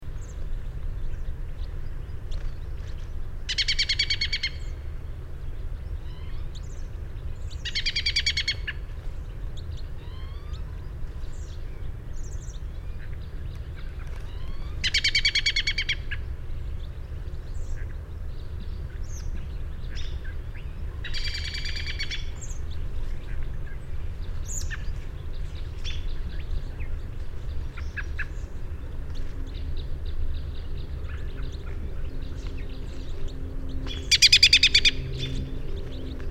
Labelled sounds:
American Robin (Turdus migratorius)
- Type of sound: call
- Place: Burgoyne Bay Park, Saltspring Island, BC, Canada
- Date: 2013-02-09 10:19